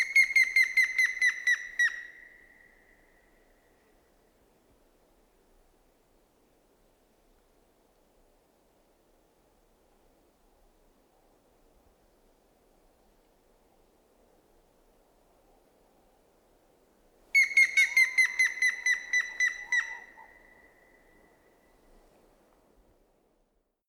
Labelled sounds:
Grey-headed Woodpecker (Picus canus)
- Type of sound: song